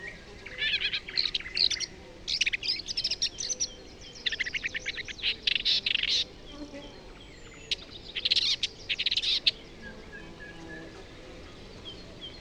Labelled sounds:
Red-backed Shrike (Lanius collurio)
- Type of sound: song
- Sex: male
- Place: Hummelstaviken, Trögden, Uppland, Sweden
- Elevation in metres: 0
- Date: 2023-06-03 08:59
- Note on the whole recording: SNR 54dB(ISO/ITU). Surprisingly, it mimics Emberiza calandra 05:27.6 and 13:58.4, which is sedentary and breeds no closer than 500km from here . Does it perhaps also mimic Galerida cristata 07:52.4 and 15:00.5, which also isn't found here? Lanius collurio makes long pauses between the song bouts. These start 00:00.0 (08’59’52 o’clock), 00:20.9 (09’00’13 o’clock), 03:38.8 (09’03’31 o’clock), 04:38.8 (09’04’31 o’clock), 05:22.9 (09’05’15 o’clock), 06:58.9 (09’06’51 o’clock), 07:46.5 (09’07’39 o’clock), 08:19.3 (09’08’11 o’clock), 13:46.0 (09’13’38 o’clock), 15:40.4 (09’15’33 o’clock), 17:58.9 (09’17’51 o’clock) and 21:01.7 (09’20’54 o’clock). All in all, it at least mimics Cyanistes caeruleus, Parus major, Parus palustris, Sitta europaea, Phylloscopus trochilus, Hirundo rustica, Apus apus, Turdus pilaris, Turdus viscivorus, Turdus merula, Chloris chloris, Carduelis spinus, Corvus monedula and Emberiza calandra. This is the same individual as the one heard in XC806574